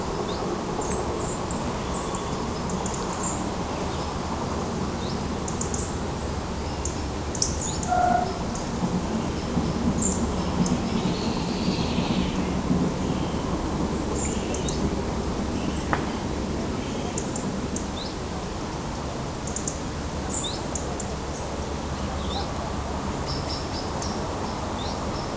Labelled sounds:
Common Chiffchaff (Phylloscopus collybita)
- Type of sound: call
- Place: Vila Nova de Cacela (near Tavira), Vila Real de Santo António, Faro, Portugal
- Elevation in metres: 0
- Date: 2018-11-30 17:07